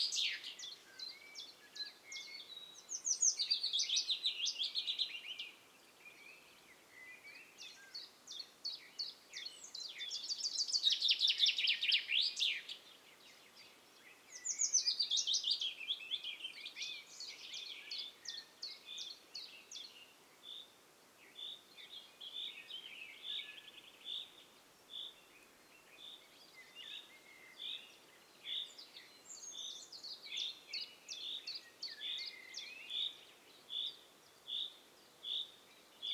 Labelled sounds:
Common Chaffinch (Fringilla coelebs)
- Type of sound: song